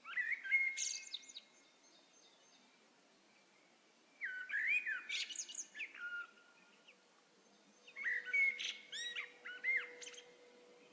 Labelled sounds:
Common Blackbird (Turdus merula)
- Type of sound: song